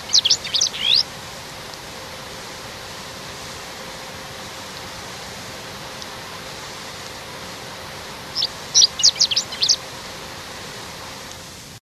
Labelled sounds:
Correndera Pipit (Anthus correndera)
- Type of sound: song